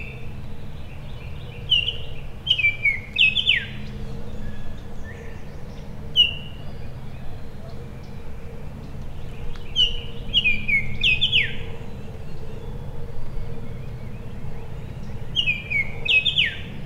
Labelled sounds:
Baltimore Oriole (Icterus galbula)
- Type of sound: song